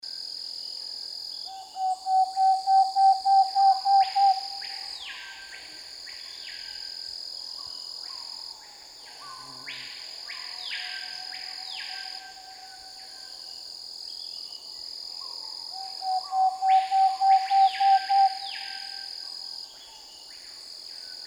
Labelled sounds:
Thrush-like Antpitta (Myrmothera campanisona)
- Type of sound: song
- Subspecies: campanisona
- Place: Saül, French Guiana
- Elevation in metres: 220
- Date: 2015-02-20 08:33
- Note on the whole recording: Two birds responding each other